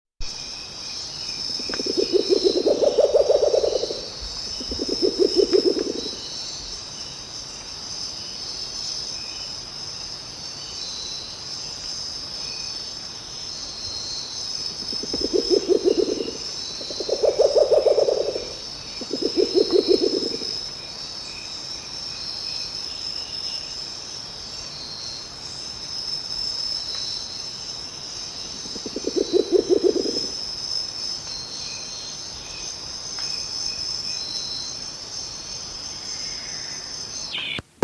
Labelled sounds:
Band-bellied Owl (Pulsatrix melanota)
- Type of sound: song
- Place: Pantiacolla Lodge, Manu, Madre de Dios, Peru
- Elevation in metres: 850
- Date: 2003-03-18
- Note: just north of the lodge